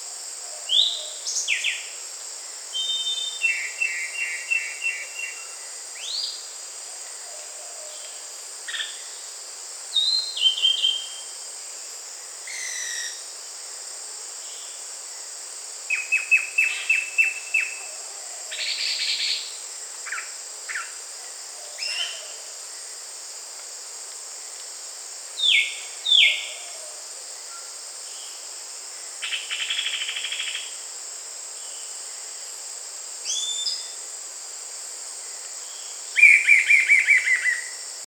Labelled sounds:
Lawrence's Thrush (Turdus lawrencii)
- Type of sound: song